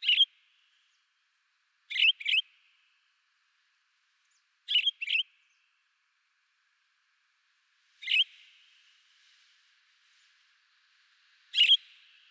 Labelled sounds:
Pine Grosbeak (Pinicola enucleator)
- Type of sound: call